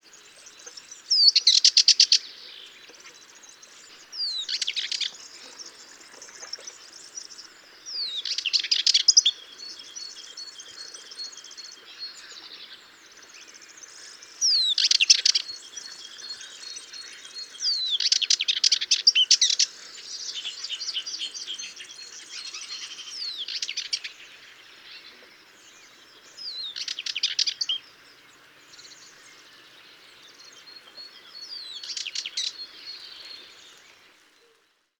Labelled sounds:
Sardinian Warbler (Curruca melanocephala)
- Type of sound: song
- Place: PN de Monfrague, Extremadura, Spain
- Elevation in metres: 280
- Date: 2013-04-04 09:02